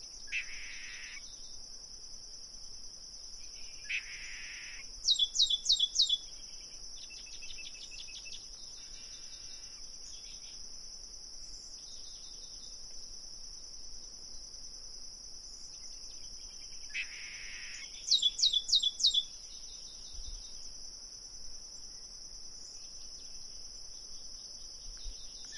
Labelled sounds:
Small Tree Finch (Camarhynchus parvulus)
- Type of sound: song